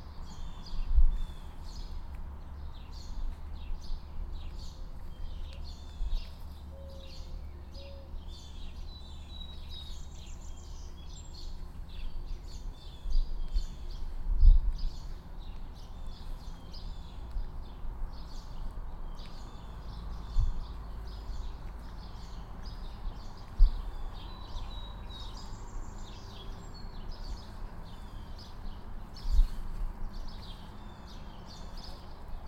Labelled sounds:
Song Sparrow (Melospiza melodia)
- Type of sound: song